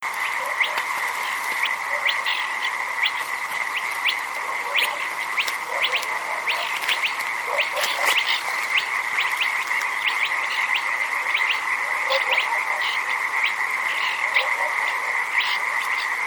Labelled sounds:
Spotted Crake (Porzana porzana)
- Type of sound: song
- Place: Biebrza Marshes, Poland
- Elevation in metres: 80
- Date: 2007-05-18
- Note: several birds singing/calling the diagnostic huit call